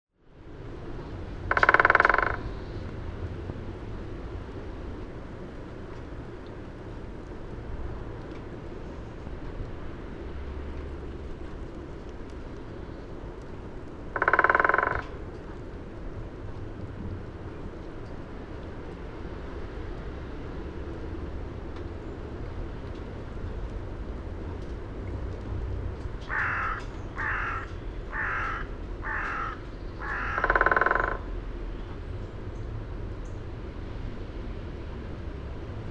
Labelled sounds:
Great Spotted Woodpecker (Dendrocopos major)
- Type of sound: drumming
- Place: Tuin Rijmenam, Antwerpen, Vlaanderen, Belgium
- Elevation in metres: 10
- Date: 2021-02-13 15:00